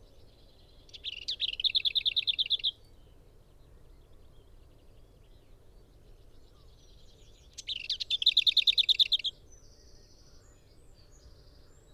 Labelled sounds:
Lesser Whitethroat (Curruca curruca)
- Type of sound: song